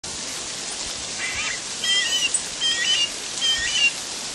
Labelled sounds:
Southern Mountain Cacique (Cacicus chrysonotus)
- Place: Esperanza, Manu Road, Cuzco, Peru
- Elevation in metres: 2820
- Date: 2006-04-27 7:31